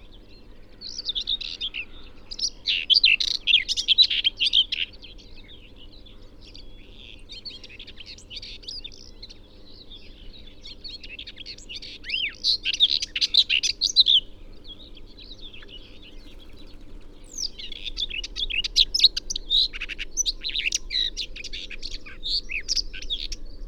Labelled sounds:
Common Whitethroat (Curruca communis)
- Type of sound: song